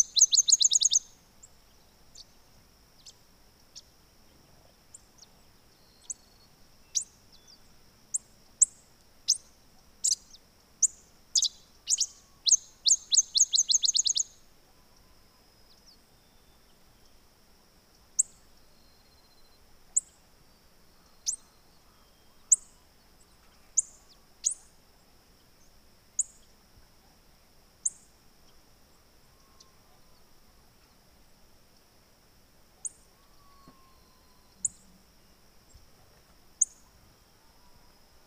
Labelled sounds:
Botteri's Sparrow (Peucaea botterii)